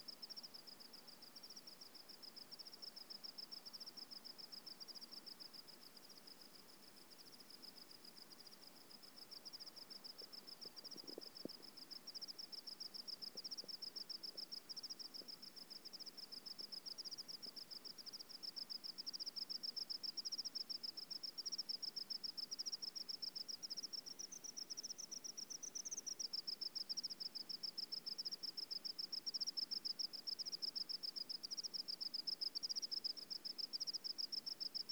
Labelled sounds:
Oceanic field cricket (Teleogryllus oceanicus)
- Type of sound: calling song